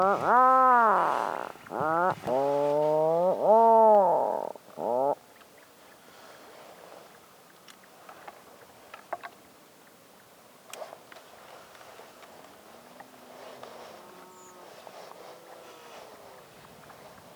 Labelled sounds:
Atlantic Puffin (Fratercula arctica)
- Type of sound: begging call, call
- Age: juvenile
- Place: Höfn, Iceland
- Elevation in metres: 0
- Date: 2018-08-04 22:00